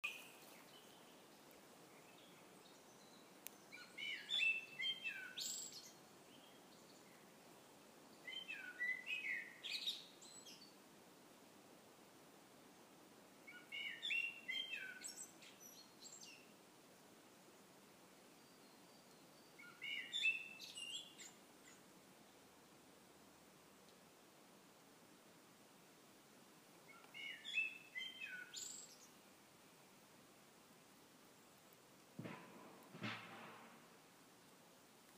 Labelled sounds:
Common Blackbird (Turdus merula)
- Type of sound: song
- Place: Fie' allo Sciliar, Provincia di Bolzano - Alto Adige, Trentino-Alto Adige, Italy
- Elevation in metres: 1000
- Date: 2016-04-21 16:30